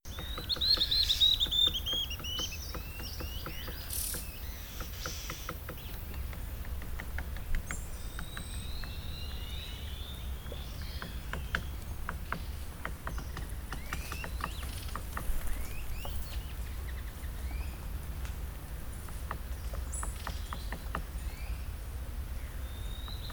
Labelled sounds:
Spotted Antbird (Hylophylax naevioides)
- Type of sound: call, song
- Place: Pipeline Road, Soberania National Park, Panama
- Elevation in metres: 70
- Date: 2017-03-09 08:34
- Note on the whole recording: 5 songs and what I call their "chip-chip" calls (0:44) are herein. Pecking in the background was by a Cinnamon Woodpecker